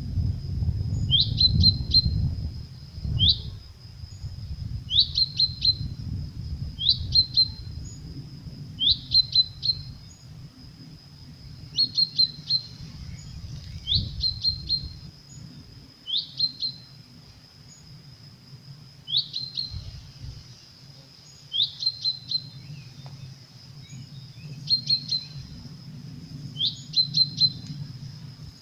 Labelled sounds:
Common Chaffinch (Fringilla coelebs)
- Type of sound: call